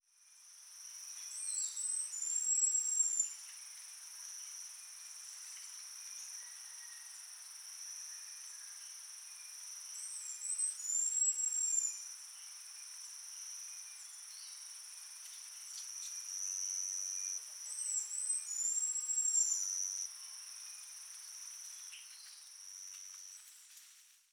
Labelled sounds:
Bicol Ground Warbler (Robsonius sorsogonensis)
- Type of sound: call, subsong
- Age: adult
- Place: Real, Quezon, Calabarzon, Philippines
- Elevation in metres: 650
- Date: 2023-07-01 10:30